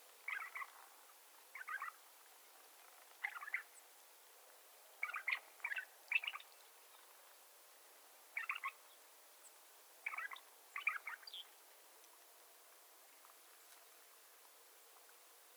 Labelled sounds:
Loggerhead Shrike (Lanius ludovicianus)
- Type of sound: song